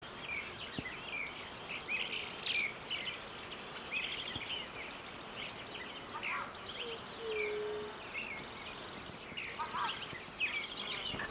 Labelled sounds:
Tropical Parula (Setophaga pitiayumi)
- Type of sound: song
- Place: Reserva Biológica do Mato Grande - Arroio Grande, Rio Grande do Sul, Brazil
- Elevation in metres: 10
- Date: 2008-11-15 00:00